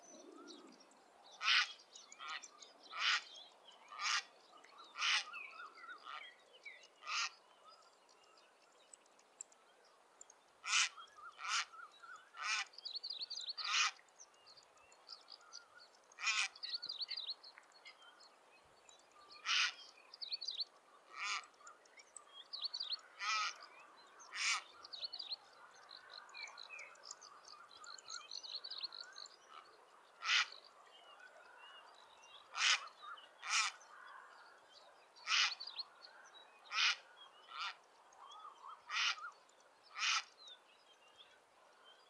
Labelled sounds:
Purple Heron (Ardea purpurea)
- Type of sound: call
- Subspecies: manilensis
- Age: adult
- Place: Thap Yao (near Bangkok), Lat Krabang, Krung Thep Maha Nakhon, Thailand
- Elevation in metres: 0
- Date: 2024-01-06 08:22